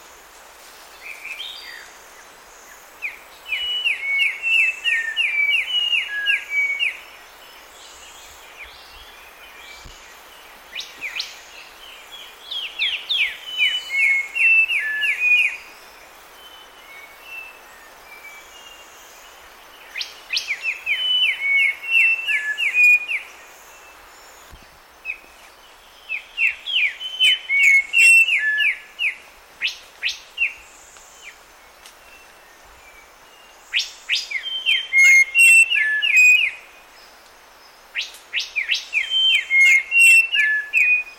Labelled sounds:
Melodious Babbler (Malacopteron palawanense)